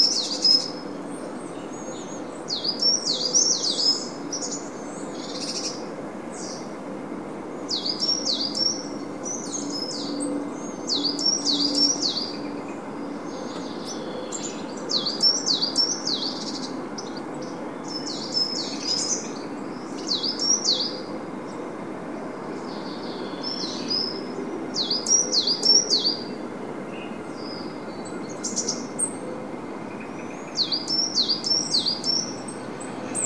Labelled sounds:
Coal Tit (Periparus ater)
- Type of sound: song